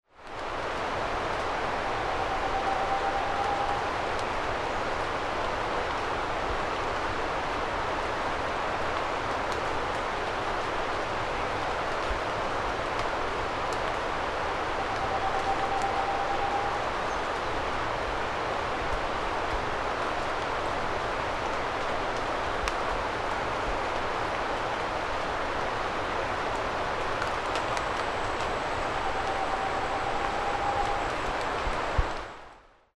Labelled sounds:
Moustached Antpitta (Grallaria alleni)
- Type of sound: song
- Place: Guacamayos Ridge Trail, Napo, Ecuador
- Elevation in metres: 2300
- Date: 2018-06-19 08:18
- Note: Filtering applied to mitigate water noise. Habitat: tall cloud forest